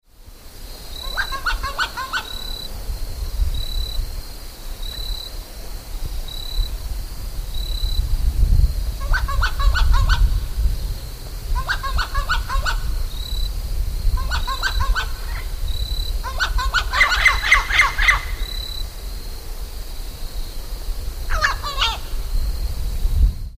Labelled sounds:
Red-browed Amazon (Amazona rhodocorytha)
- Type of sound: call, song
- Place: Tombos, Tombos, Minas Gerais, Brazil
- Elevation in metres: 300
- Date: 2014-05-08 09:30